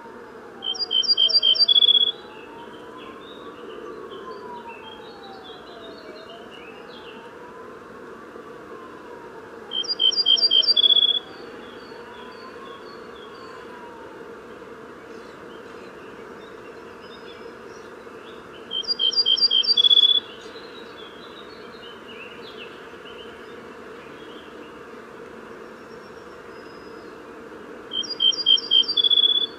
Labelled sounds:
Ortolan Bunting (Emberiza hortulana)
- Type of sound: song